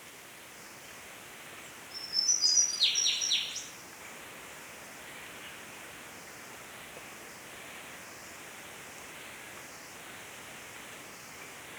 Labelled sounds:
Flavescent Warbler (Myiothlypis flaveola)
- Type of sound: song
- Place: Rio Sucuriú, Três Lagoas, Mato Grosso do Sul, Brazil
- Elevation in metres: 290
- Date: 1994-04-02 13:00